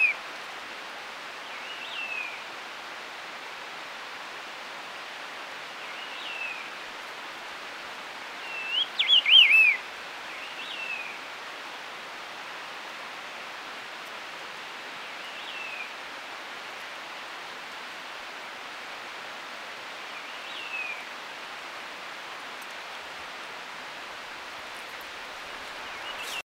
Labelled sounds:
Black-faced Laughingthrush (Trochalopteron affine)